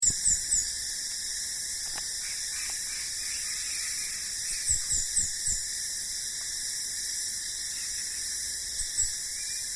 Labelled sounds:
Grey-sided Flowerpecker (Dicaeum celebicum)
- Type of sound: call
- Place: north of Kawalu, Peleng (site 1), Indonesia
- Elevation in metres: 50
- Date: 2011-06-25 07:30